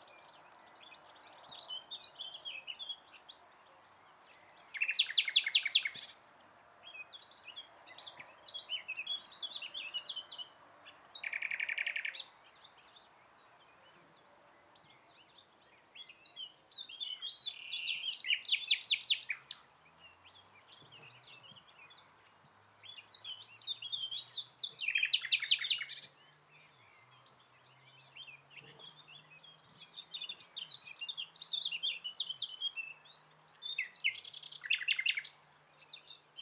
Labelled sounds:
Common Nightingale (Luscinia megarhynchos)
- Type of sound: song